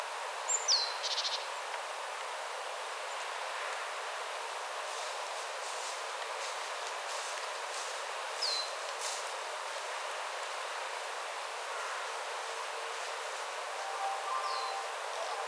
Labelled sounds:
Great Tit (Parus major)
- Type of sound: call
- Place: Baikal Ringing Station, Tankhoy, Irkutsk, Russian Federation
- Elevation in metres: 440
- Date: 2018-05-19 17:58